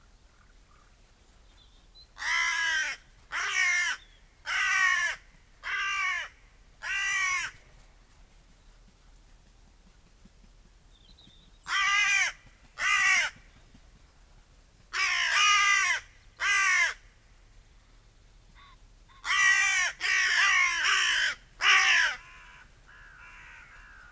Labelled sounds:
Carrion Crow (Corvus corone)
- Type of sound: alarm call, call, wing beats
- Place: Ryedale District (near West Lutton), North Yorkshire, England, United Kingdom
- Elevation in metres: 90
- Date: 2016-10-30 07:10